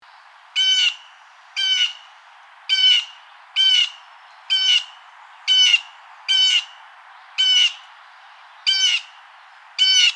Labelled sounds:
Blue Jay (Cyanocitta cristata)
- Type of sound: call
- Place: Steel Creek, Buffalo National River, Madison Co., Arkansas, United States
- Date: 2009-04-26 09:15